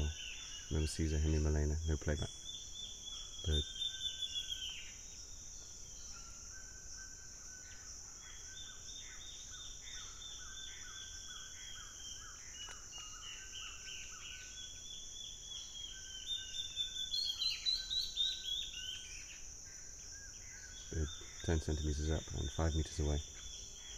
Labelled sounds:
Southern Chestnut-tailed Antbird (Sciaphylax hemimelaena)
- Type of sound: song